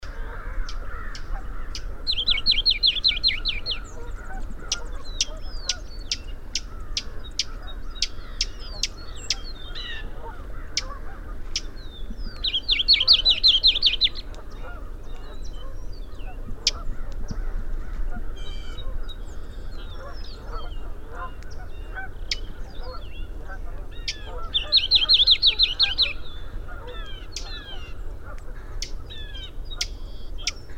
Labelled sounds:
Red Fox Sparrow (Passerella iliaca)
- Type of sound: song
- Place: Oxford, Lafayette County, Mississippi, United States
- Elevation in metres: 90
- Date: 2015-11-19 08:00
- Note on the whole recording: Natural vocalization. Song occurs six times in the recording at 10-15 sec intervals (beginning 0:02, 0:12, 0:24, 0:34, 0:50, 1:00). Singing from within dense ground cover, mostly grasses and partridgepea. Song Sparrows and Fox Sparrows both very vocal and singing this particular morning. State waterfowl refuge along the margins of USACE flood control reservoir. Strip along the lake margins ~1km wide of moist soil grassland with mix of forbs, native warm season grasses (Andropogon, Schyzachyrium, Eragrostis, Aristida, etc.), and some sparse woody vegetation (Cephalanthus, Quercus saplings, etc.) bounded by oak hickory forest and, in places, pine plantation. Three or four shallow waterfowl impoundments partially flooded in the winter. No edits. Fostex FR-2 digital recorder with Sennheiser microphone and Telinga pro 22" parabolic reflector